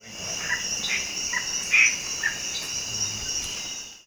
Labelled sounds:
Grey Antbird (Cercomacra cinerascens)
- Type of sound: song
- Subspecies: immaculata
- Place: Fredberg proper approach trail, Sipaliwini, Suriname
- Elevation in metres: 130
- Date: 2023-02-27 08:00